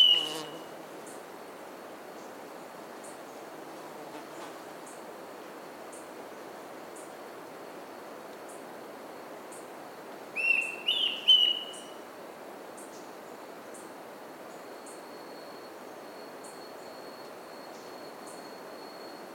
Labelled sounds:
Cundinamarca Antpitta (Grallaria kaestneri)
- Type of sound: song